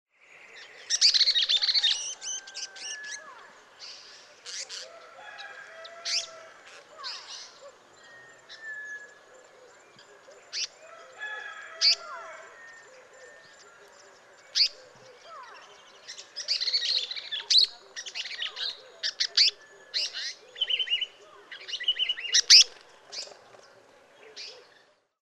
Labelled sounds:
African Paradise Flycatcher (Terpsiphone viridis)
- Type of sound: call
- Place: Okavango river area, Rundu, Namibia
- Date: 2016-11-17 7:30